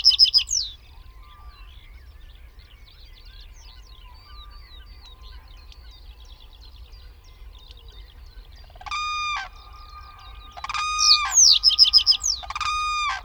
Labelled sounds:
Common Reed Bunting (Emberiza schoeniclus)
- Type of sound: song